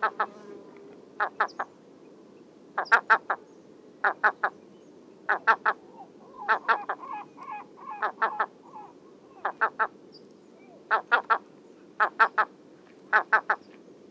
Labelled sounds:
Great Black-backed Gull (Larus marinus)